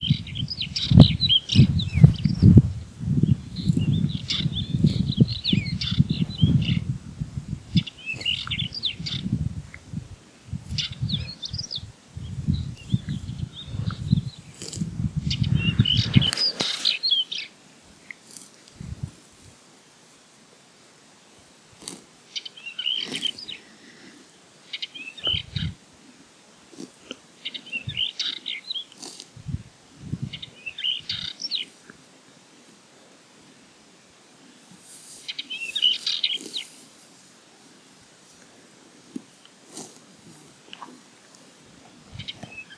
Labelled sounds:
Buff-streaked Chat (Campicoloides bifasciatus)
- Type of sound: song
- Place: Impendle, Indlovu DC, KwaZulu-Natal, South Africa
- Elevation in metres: 1700
- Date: 2014-08-09 15:15